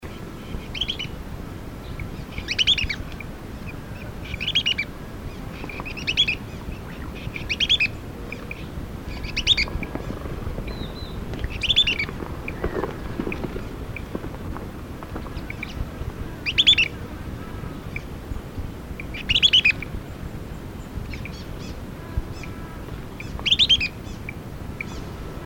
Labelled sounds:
Tawny-crowned Pygmy Tyrant (Euscarthmus meloryphus)
- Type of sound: call
- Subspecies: fulviceps
- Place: Guayas: Colinas de Engunga, Ecuador
- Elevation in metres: 150
- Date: 1992-07-25 06:40